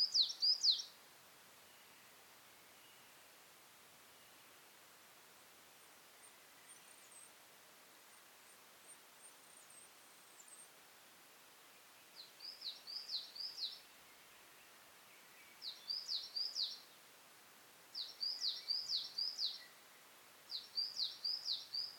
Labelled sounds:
Coal Tit (Periparus ater)
- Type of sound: song